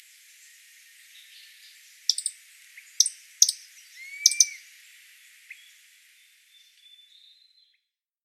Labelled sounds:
Common Tody-Flycatcher (Todirostrum cinereum)
- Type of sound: call
- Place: Vilcabamba, Loja, Ecuador
- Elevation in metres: 1600
- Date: 2014-12-12 10:30